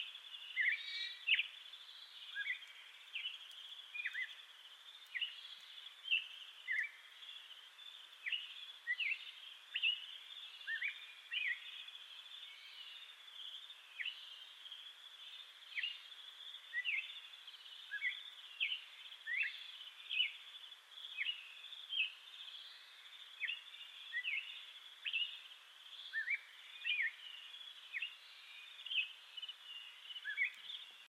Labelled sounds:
Hepatic Tanager (Piranga hepatica)
- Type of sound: song